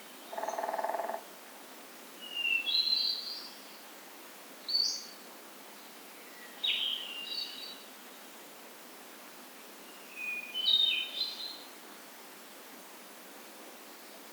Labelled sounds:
Hermit Thrush (Catharus guttatus)
- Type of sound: song